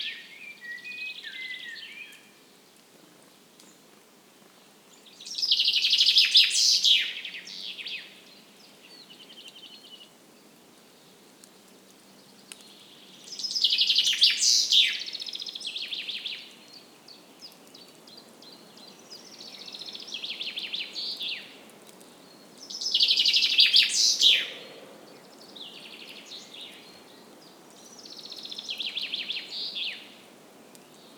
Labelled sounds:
Common Chaffinch (Fringilla coelebs)
- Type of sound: song